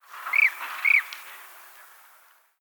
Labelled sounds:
Blue-cheeked Bee-eater (Merops persicus)
- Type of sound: flight call
- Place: Arta Region; 5.5 km SW Balbala, Ambouli River, Djibouti
- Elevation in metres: 70
- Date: 2014-05-09
- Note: flight calls Field Number: DJ2014 JRS 16